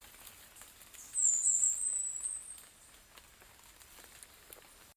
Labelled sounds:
Orange-billed Sparrow (Arremon aurantiirostris)
- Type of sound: song
- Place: Reserva Natural La Isla Escondida, Colombia
- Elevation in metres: 850
- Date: 2017-03-19 08:00
- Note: Bosque tropical húmedo primario en piedemonte amazónico de la cordillera oriental. Cerca a corriente de agua Primary tropical rainforest of amazonic slopes of eastern andean mountains